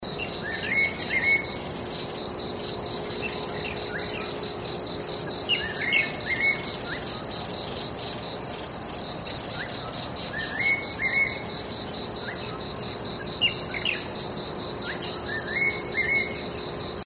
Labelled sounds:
Fairy Pitta (Pitta nympha)
- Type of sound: song
- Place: Xinshi District, Tainan City, Taiwan
- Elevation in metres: 40
- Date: 2014-06-04 06:05